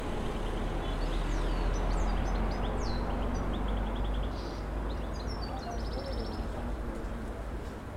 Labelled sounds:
European Goldfinch (Carduelis carduelis)
- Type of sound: song
- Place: Baix Camp (near Cambrils), Tarragona, Catalunya, Spain
- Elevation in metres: 30
- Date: 2020-06-28 12:30